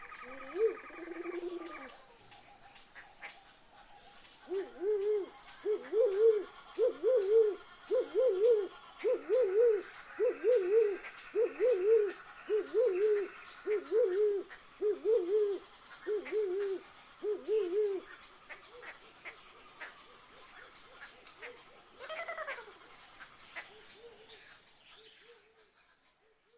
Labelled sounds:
Mourning Collared Dove (Streptopelia decipiens)
- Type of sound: song
- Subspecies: shelleyi
- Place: Île du Lamantin, Parc du W, Niger
- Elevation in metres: 180
- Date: 2018-12-10 06:30